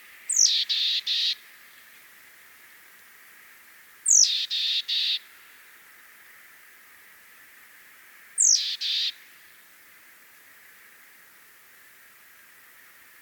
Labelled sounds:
Mexican Chickadee (Poecile sclateri)
- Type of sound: call